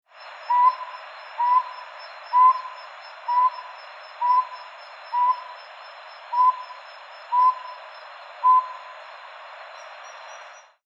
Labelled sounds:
Tody Motmot (Hylomanes momotula)
- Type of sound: call
- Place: Las Heliconias Lodge, Alajuela, Costa Rica
- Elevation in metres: 800
- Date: 2010-03-25 16:55